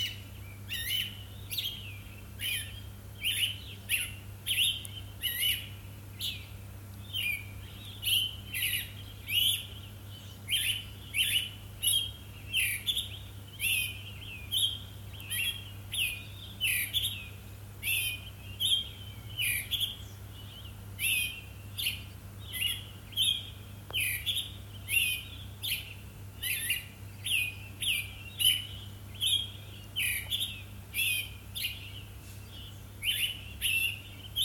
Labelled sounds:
Austral Thrush (Turdus falcklandii)
- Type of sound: song